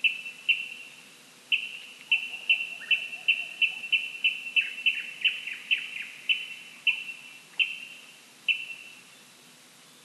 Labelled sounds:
Water Rail (Rallus aquaticus)
- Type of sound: song